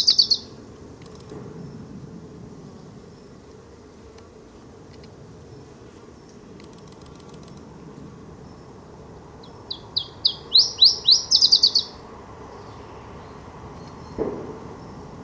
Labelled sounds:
Iberian Chiffchaff (Phylloscopus ibericus)
- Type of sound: song